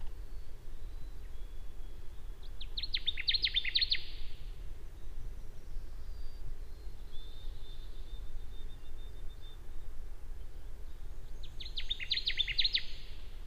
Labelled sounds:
Connecticut Warbler (Oporornis agilis)
- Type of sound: song